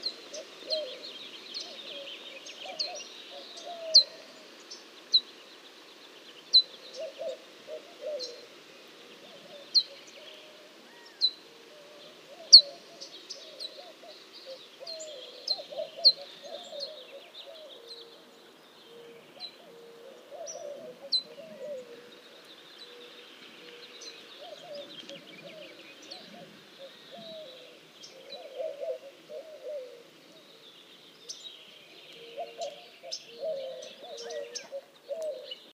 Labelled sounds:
Myrtle Warbler (Setophaga coronata)
- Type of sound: call